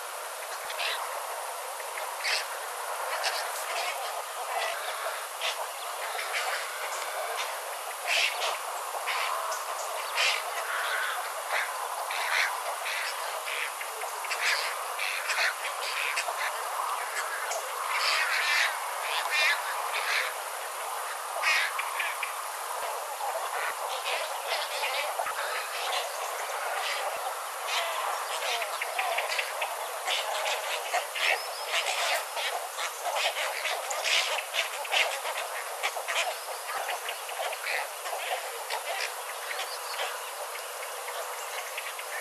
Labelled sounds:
Western Cattle Egret (Bubulcus ibis)
- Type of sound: call
- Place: Momas, Pyrénées-Atlantiques, Aquitaine, France
- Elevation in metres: 150
- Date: 2013-08-21 21:00
- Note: A group of more than 100 individuals on their dormitory, at nightfall